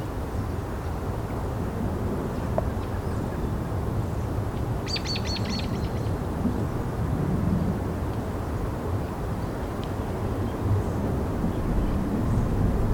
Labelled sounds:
American Robin (Turdus migratorius)
- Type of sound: call